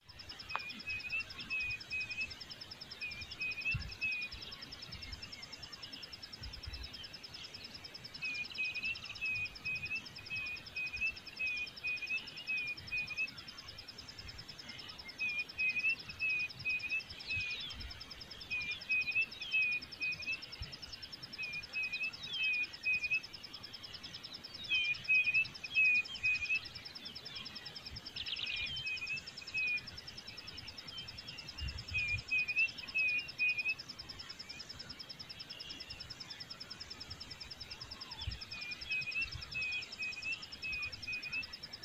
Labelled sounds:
Rufous-naped Lark (Mirafra africana)
- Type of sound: song
- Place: Mandegee farm, Kenya
- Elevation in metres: 1500
- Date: 0202-12-22 12:33